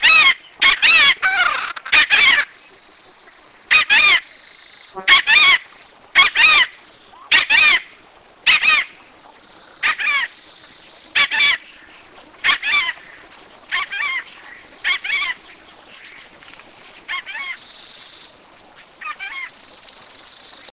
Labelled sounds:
Large-billed Tern (Phaetusa simplex)
- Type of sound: song
- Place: Llanos - Cano Cuaritico, Venezuela
- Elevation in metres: 50